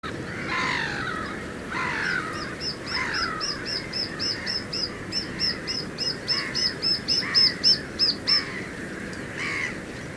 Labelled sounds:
Lesser Spotted Woodpecker (Dryobates minor)
- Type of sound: call
- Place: Novocheboksarsk, gorod Novocheboksarsk, Chuvash Republic, Russian Federation
- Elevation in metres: 60
- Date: 2016-04-24 08:30